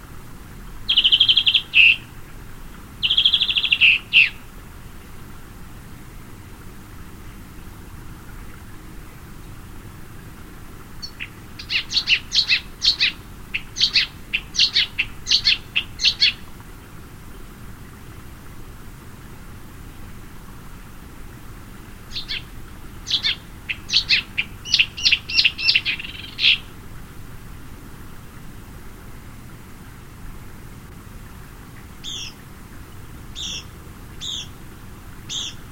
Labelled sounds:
Marsh Warbler (Acrocephalus palustris)
- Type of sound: song